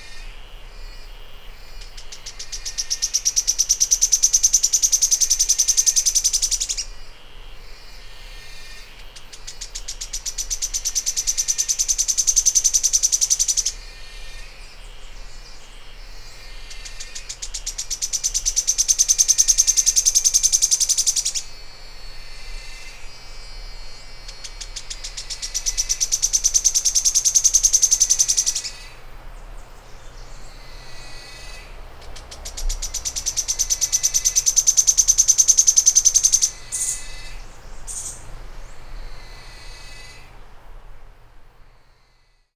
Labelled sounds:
Sharp-tailed Streamcreeper (Lochmias nematura)